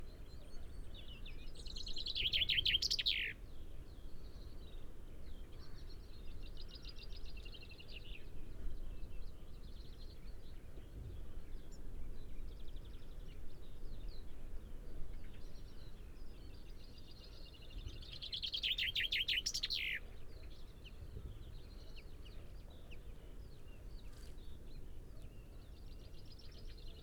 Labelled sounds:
Common Chaffinch (Fringilla coelebs)
- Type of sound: call, song
- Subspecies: coelebs
- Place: Ryedale District(near Helperthorpe), North Yorkshire, England, United Kingdom
- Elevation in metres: 80
- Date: 2020-02-23 07:39